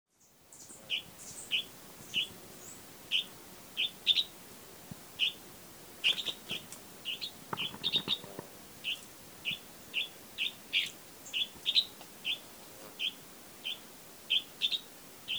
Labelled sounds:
Russet-crowned Warbler (Myiothlypis coronata)
- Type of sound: alarm call, call, song
- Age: adult
- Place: Cerro Tomagato, Zaruma, El Oro, Ecuador
- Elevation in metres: 2500
- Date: 2019-08-10 11:30